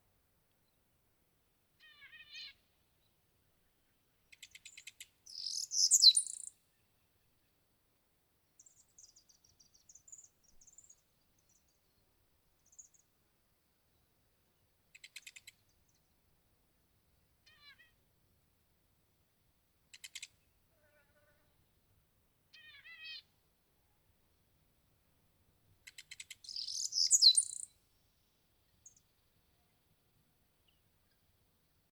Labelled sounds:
Cinnamon-breasted Bunting (Emberiza tahapisi)
- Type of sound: song